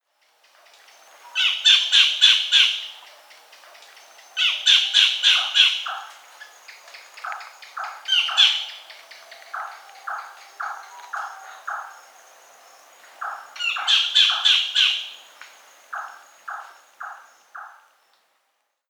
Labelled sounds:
Collared Kingfisher (Todiramphus chloris)
- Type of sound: song
- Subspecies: collaris
- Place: Cana Island, Puerto Princesa, Palawan, MIMAROPA, Philippines
- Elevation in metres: 0
- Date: 2024-03-19 18:40